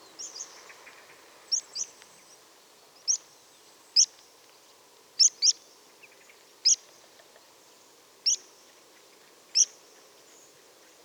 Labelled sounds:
Water Pipit (Anthus spinoletta)
- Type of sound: flight call
- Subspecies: spinoletta
- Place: Poigny-la-Forêt, Yvelines, Île-de-France, France
- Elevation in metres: 170
- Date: 2022-11-05 09:00